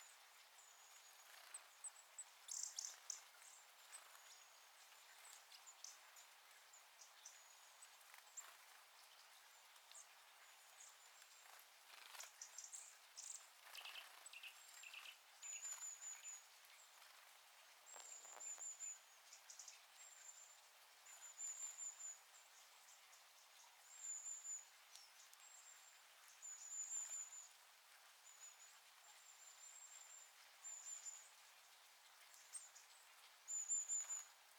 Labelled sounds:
Long-tailed Tit (Aegithalos caudatus)